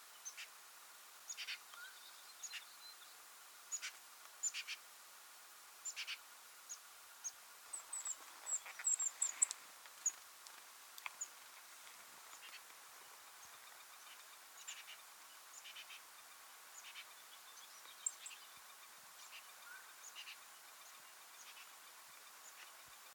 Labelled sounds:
Oak Titmouse (Baeolophus inornatus)